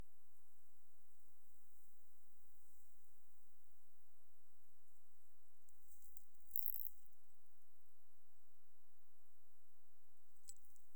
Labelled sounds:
Wing-buzzing Grasshopper (Stenobothrus rubicundulus)
- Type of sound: calling song
- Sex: male
- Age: adult
- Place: Gjirokastër, Maja Skafedos above Erind (SW of Camping Cajupi), 23.VII.2023 loc. 1, Albania
- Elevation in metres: 1250
- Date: 2023-07-23 16:40